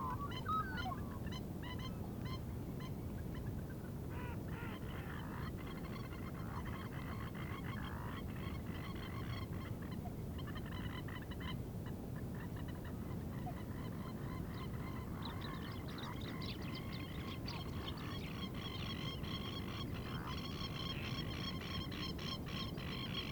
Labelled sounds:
Masked Lapwing (Vanellus miles)